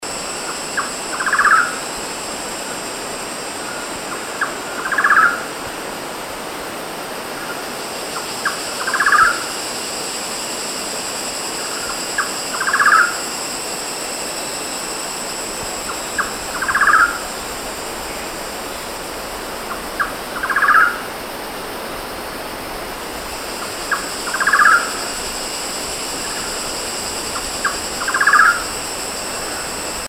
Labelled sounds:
Golden-naped Barbet (Psilopogon pulcherrimus)
- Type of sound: song
- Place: Mount Kinabalu, Sabah, Borneo, Malaysia
- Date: 2007-07-19